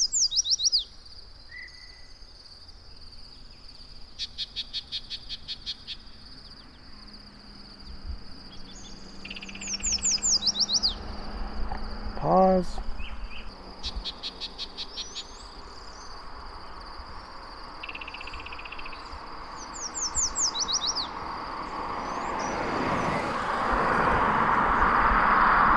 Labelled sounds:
Yellow-breasted Chat (Icteria virens)
- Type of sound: song